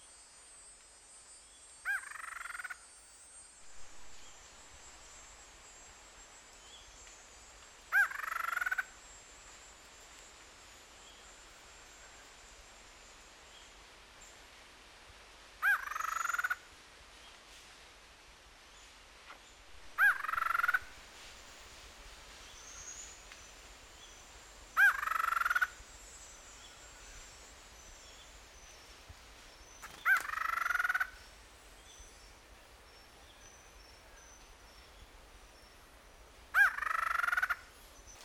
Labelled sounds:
Black-crowned Antshrike (Thamnophilus atrinucha)
- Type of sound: call